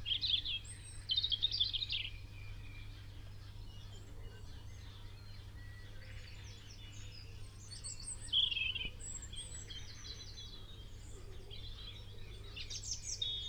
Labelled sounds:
European Robin (Erithacus rubecula)
- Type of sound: song